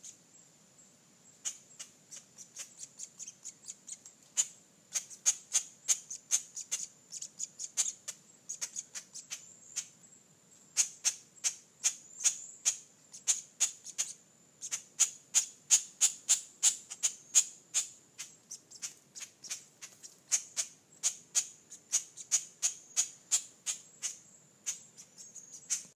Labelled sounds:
Fiji Shrikebill (Clytorhynchus vitiensis)